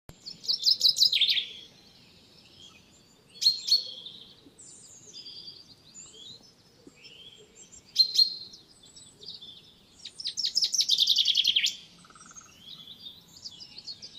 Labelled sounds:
Common Chaffinch (Fringilla coelebs)
- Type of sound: call, song
- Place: Oder-Spree (near Storkow (Mark)), Brandenburg, Germany
- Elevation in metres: 40
- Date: 2018-03-11 06:16